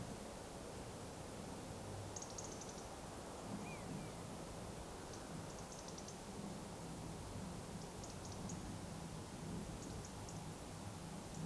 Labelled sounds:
European Robin (Erithacus rubecula)